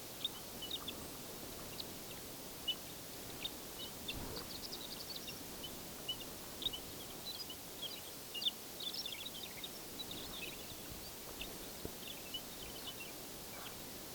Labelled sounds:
Thick-billed Longspur (Rhynchophanes mccownii)